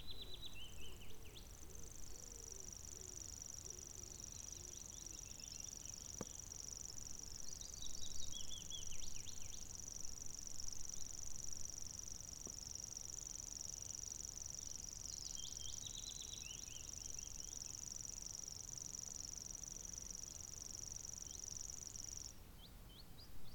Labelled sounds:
Common Grasshopper Warbler (Locustella naevia)
- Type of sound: song